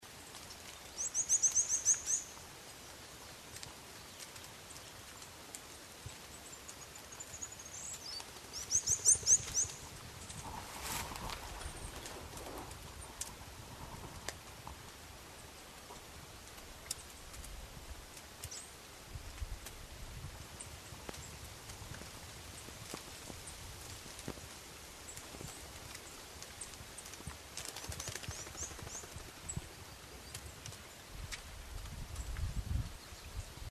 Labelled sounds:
Hooded Mountain Tanager (Buthraupis montana)
- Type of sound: call, flight call
- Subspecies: cucullata
- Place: Bosque Protector Cooperativa Jima, Gualaquiza, Morona Santiago, Ecuador
- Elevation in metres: 3000
- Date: 2013-04-17 07:00